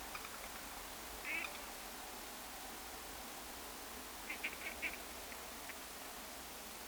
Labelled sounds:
Eurasian Teal (Anas crecca)
- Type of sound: nocturnal flight call
- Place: La Chaumusse, Jura, Bourgogne-Franche-Comté, France
- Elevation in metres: 800
- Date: 2021-04-25 01:00